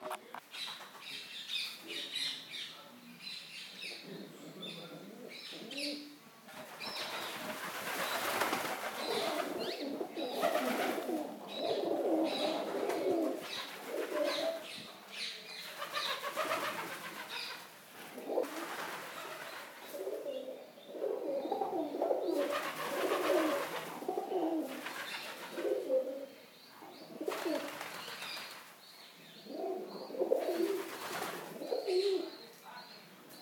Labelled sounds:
Rock Dove (Columba livia)
- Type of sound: call
- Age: adult
- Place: Jalore (near Siyana), Jodhpur Division, Rajasthan, India
- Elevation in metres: 180
- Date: 2023-01-30 14:00
- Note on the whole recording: This recording was made by lowering a microphone down a deep unused brick waterhole. The waterhole is about 3 meters diameter and about 12 to 15 meters deep. There are terraces inside that have become the roosting sites for several dozen Rock Doves. The advantage of this is that the doves are undisturbed by people and there is little street noise for recording. For the first of two recordings, I lowered the microphone down the center of the waterhold about 4 meters before recording. The second recording is XC796915